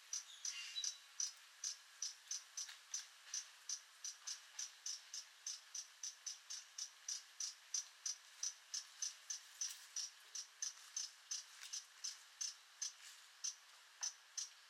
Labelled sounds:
Cinnamon Hummingbird (Amazilia rutila)
- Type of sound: call